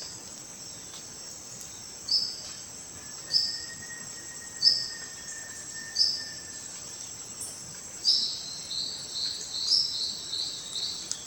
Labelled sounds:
Black-capped Pygmy Tyrant (Myiornis atricapillus)
- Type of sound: song